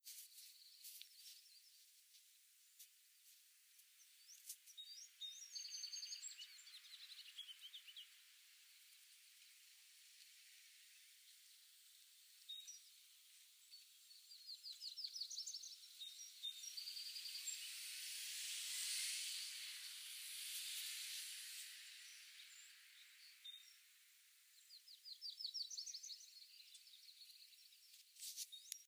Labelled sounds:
Myrtle Warbler (Setophaga coronata)
- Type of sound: song
- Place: Dover, Kent County, Delaware, United States
- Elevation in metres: 10
- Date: 2016-04-20 11:00